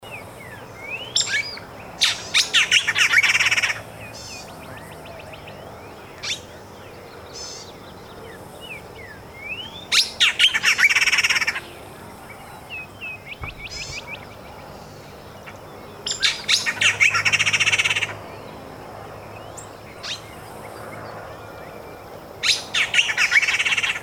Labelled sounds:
Black-headed Saltator (Saltator atriceps)
- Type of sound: song
- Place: La Paz, Departamento de La Paz, Honduras
- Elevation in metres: 600
- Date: 2020-07-25 06:00
- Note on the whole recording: Grabaciones realizadas en en el hotspot de eBird "lagunas de oxidación, La Paz" con una grabadora Olympus LS-P4 y un micrófono Sennheiser ME66/K6 con un windshield Auray WSS-2012. es un remanente de bosque seco secundario en un paisaje productivo